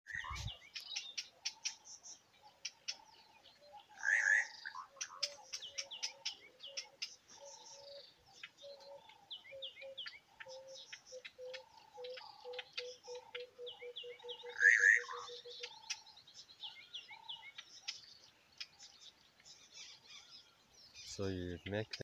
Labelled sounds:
Slate-colored Boubou (Laniarius funebris)
- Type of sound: call, song
- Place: Oliver's camp, Tarangire NP, Tanzania
- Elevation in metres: 1100
- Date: 2019-02-05
- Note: individuals responding to each other while moving between acacia branches